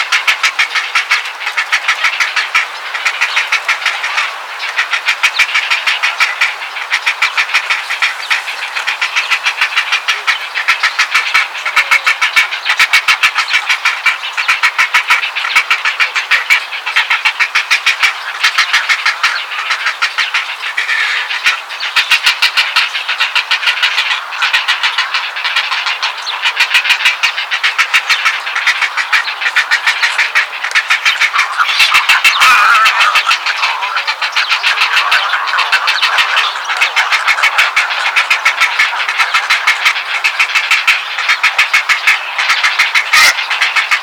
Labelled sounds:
Grey Heron (Ardea cinerea)
- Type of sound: begging call
- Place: Saintes-Maries-de-la-Mer, Bouches-du-Rhône, Provence-Alpes-Côte d'Azur, France
- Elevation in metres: 0
- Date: 2017-04-17 14:00